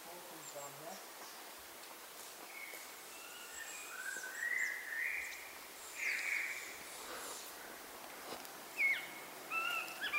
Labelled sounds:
Spotted Laughingthrush (Ianthocincla ocellata)
- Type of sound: song